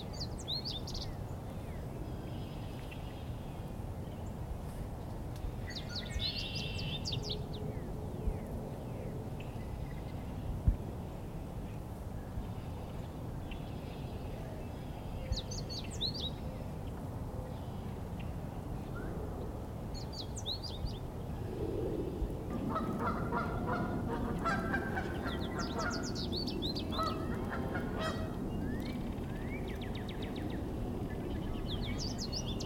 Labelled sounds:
American Goldfinch (Spinus tristis)
- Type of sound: song